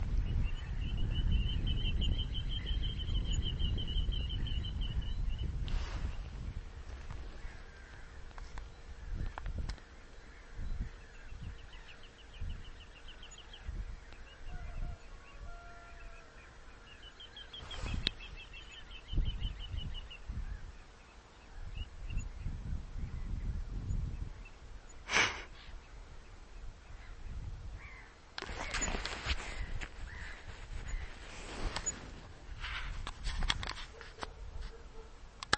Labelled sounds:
Little Ringed Plover (Charadrius dubius)
- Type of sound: alarm call, flight call
- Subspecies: curonicus
- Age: adult
- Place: Gmina Kęty (near Malec), Powiat oświęcimski, Małopolskie, Poland
- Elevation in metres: 260
- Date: 2021-04-04 12:02